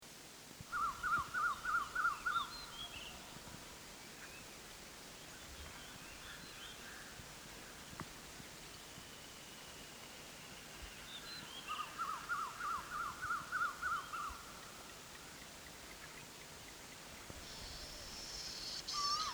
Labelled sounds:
Asian Koel (Eudynamys scolopaceus)
- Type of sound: call, song
- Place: Tmat Boey, Preah Vihear Province, Cambodia
- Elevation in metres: 100